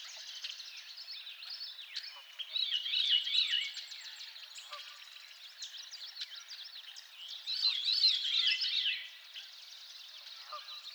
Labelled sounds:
Veery (Catharus fuscescens)